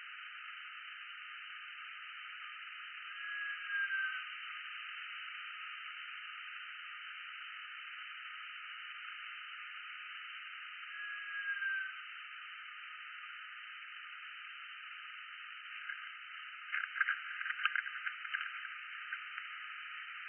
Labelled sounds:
Sunbittern (Eurypyga helias)
- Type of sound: song